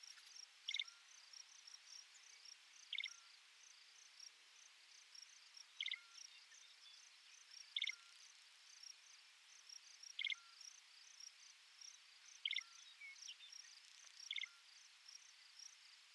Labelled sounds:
Loggerhead Shrike (Lanius ludovicianus)
- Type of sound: song
- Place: South of Norfolk, Larimer County, Colorado, United States
- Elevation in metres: 1800
- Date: 2016-05-22 17:45
- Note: Prairie grassland. Recording edited for clarity